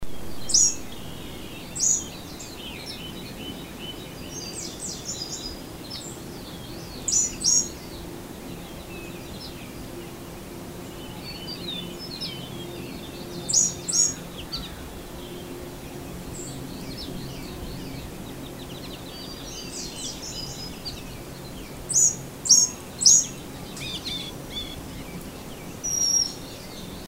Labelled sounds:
Blue-grey Gnatcatcher (Polioptila caerulea)
- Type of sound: call
- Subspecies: caerulea
- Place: Seven Islands Wildlife Refuge, Knoxville, Tennessee, United States
- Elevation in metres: 150
- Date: 2011-05-01